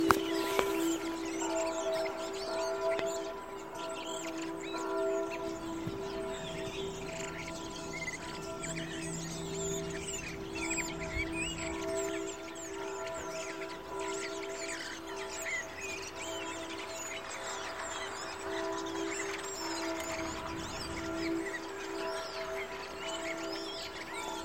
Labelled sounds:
Redwing (Turdus iliacus)
- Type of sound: song
- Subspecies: coburni
- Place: Reykjavík, Capital Region, Iceland
- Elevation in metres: 20
- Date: 2019-02-03 10:00